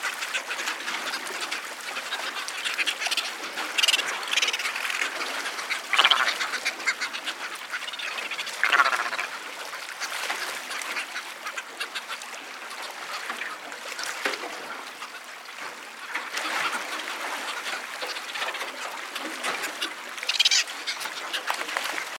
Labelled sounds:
Cape Petrel (Daption capense)
- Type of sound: call